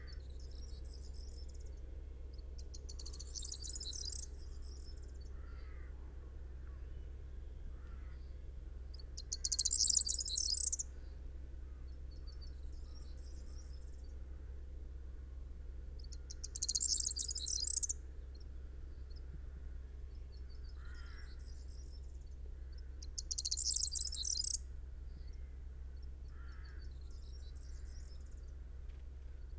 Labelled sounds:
Corn Bunting (Emberiza calandra)
- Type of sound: song
- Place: Ryedale District (near West Heslerton), North Yorkshire, England, United Kingdom
- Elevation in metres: 170
- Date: 2017-04-17 08:10